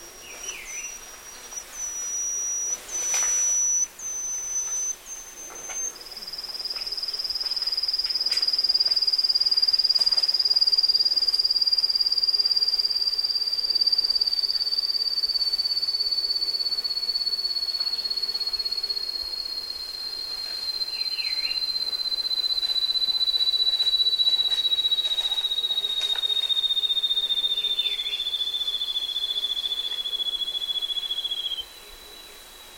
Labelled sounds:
Yellow-bellied Bush Warbler (Horornis acanthizoides)